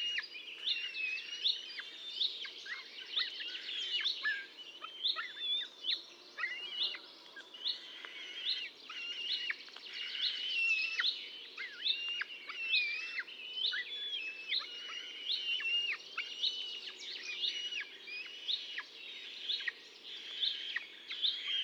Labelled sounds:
White-tailed Eagle (Haliaeetus albicilla)
- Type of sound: begging call